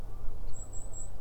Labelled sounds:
Goldcrest (Regulus regulus)
- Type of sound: call
- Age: adult
- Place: Great Britain, Dorset, England, United Kingdom
- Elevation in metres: 60
- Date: 2022-04-20 06:10